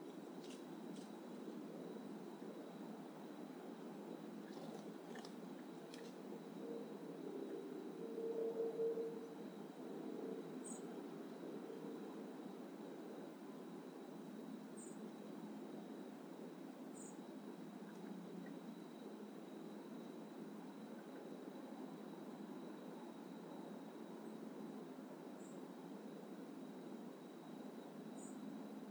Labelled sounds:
Redwing (Turdus iliacus)
- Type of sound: call
- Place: Bobingen / Schwettinger -in Bayern, Germany
- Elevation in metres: 516
- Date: 2018-11-19